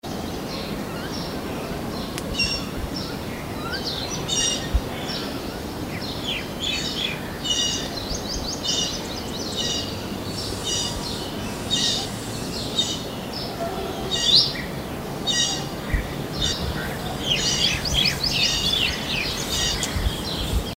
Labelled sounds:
Indian Grey Hornbill (Ocyceros birostris)
- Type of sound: call, song
- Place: The Estate, Sultanpur, Delhi, India
- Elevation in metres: 200
- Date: 2011-03-12